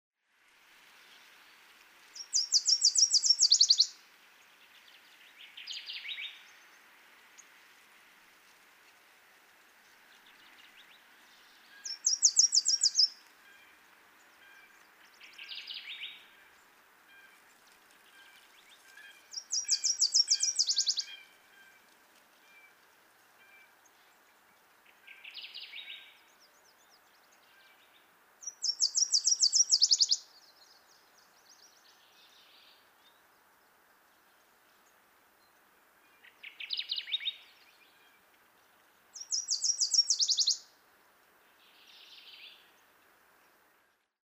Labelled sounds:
Nashville Warbler (Leiothlypis ruficapilla)
- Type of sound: song
- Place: Huron National Forest, near Mio, Michigan, United States
- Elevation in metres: 360
- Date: 2011-05-16 07:27